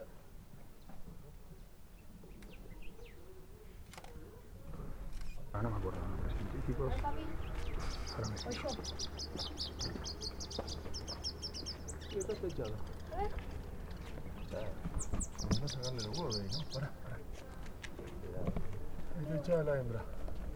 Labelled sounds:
Bright-rumped Yellow Finch (Sicalis uropigyalis)
- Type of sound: Song